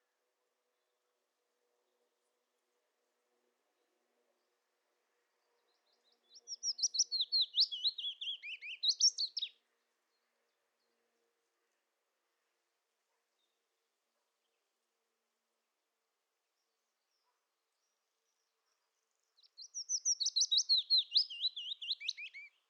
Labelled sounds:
Willow Warbler (Phylloscopus trochilus)
- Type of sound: song
- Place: Grande-Rivière Château, Jura, Bourgogne-Franche-Comté, France
- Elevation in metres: 900
- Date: 2021-04-02 07:30